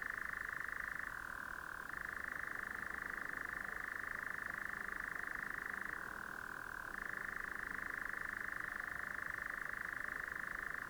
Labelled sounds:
European Nightjar (Caprimulgus europaeus)